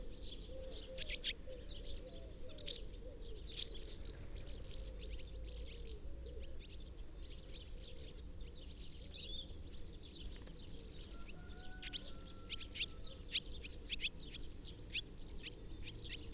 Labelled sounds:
Barn Swallow (Hirundo rustica)
- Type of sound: alarm call, call, flight call
- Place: Ryedale District (near Helperthorpe), North Yorkshire, England, United Kingdom
- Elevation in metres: 80
- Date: 2016-08-31 06:44